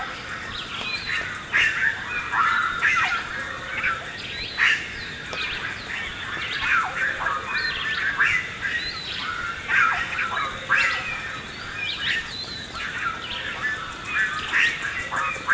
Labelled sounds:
Red-rumped Cacique (Cacicus haemorrhous)